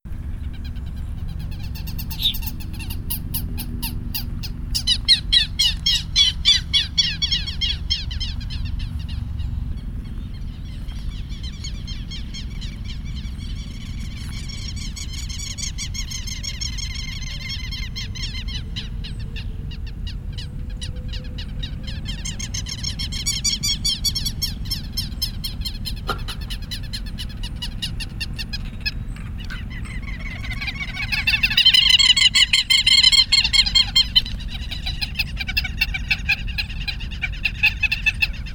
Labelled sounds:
Southern Lapwing (Vanellus chilensis)
- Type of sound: song
- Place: Tucan Country Club & Resort, Panama
- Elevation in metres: 20
- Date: 2017-11-07 07:37